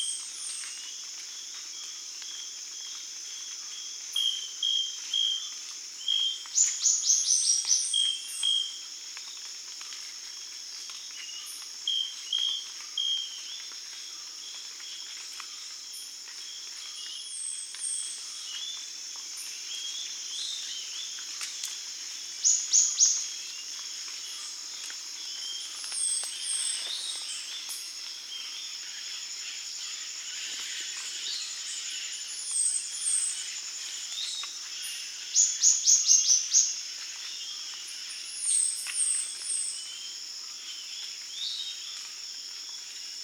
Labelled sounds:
Plain Xenops (Xenops minutus)
- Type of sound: song